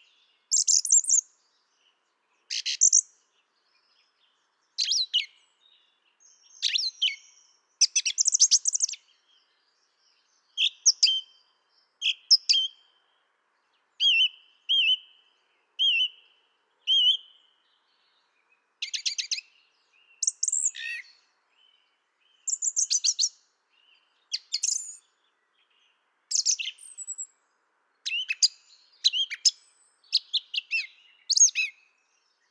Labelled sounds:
Song Thrush (Turdus philomelos)
- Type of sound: song